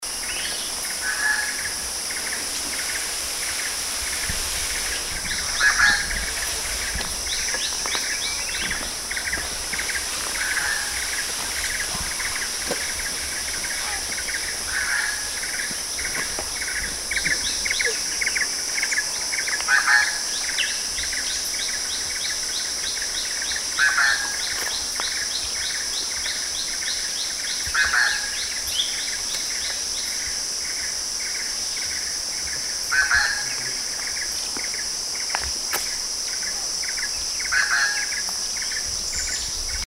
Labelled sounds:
Grey Treepie (Dendrocitta formosae)
- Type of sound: call
- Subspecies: assimilis
- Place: Kaeng Krachan National Park, Panoenthung Campsite, Km 30-32, Phetchaburi, Thailand
- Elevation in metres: 970
- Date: 2012-01-25